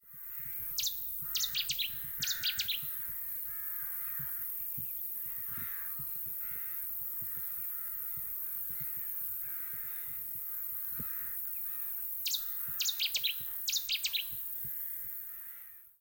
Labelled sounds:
Cetti's Warbler (Cettia cetti)
- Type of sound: song
- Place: İle awdanı, Almatı oblısı, Kazakhstan
- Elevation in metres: 600
- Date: 2017-07-03 07:00
- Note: Singing bird in reedbed alongside edge of small water course; not seen but young juvenile seen closely in same area at same time